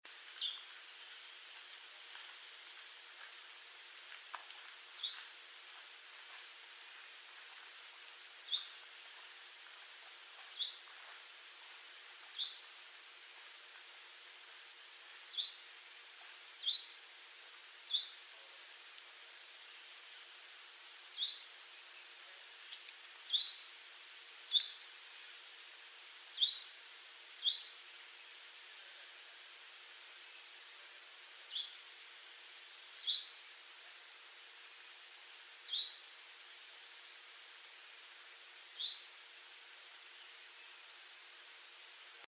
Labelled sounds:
Hutton's Vireo (Vireo huttoni)
- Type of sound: song
- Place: South Fork Cave Creek Canyon, Chiricahua Mountains, Cochise County, Arizona, United States
- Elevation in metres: 1700
- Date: 1990-07-03
- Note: Natural song from a bird in semi-humid sycamore-oak-juniper-pine vegetation near creek